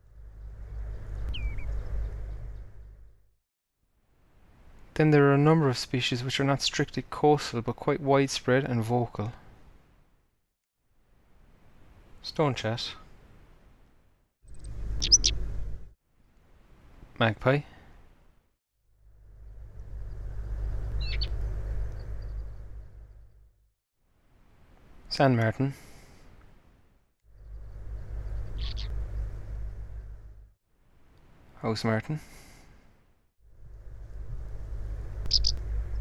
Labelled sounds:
Common Whitethroat (Curruca communis)
- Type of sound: imitation, song, mimicry/imitation
- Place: Ireland (near Cahore Point), Wexford, County Wexford, Ireland
- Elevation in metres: 10
- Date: 2021-04-29 17:00